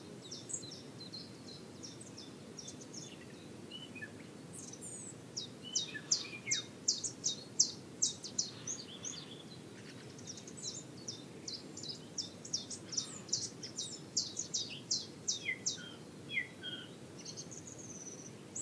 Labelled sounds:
Song Thrush (Turdus philomelos)
- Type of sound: song